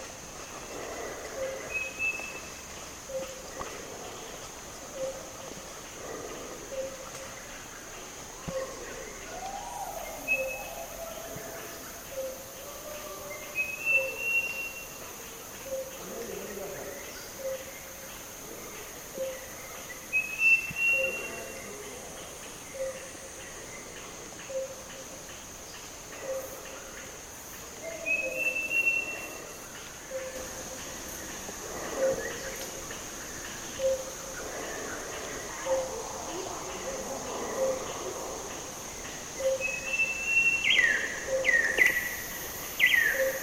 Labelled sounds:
Fire-crested Alethe (Alethe castanea)
- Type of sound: call
- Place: Kibale National Park, Western Region, Uganda
- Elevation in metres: 1300
- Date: 2018-05-19 08:00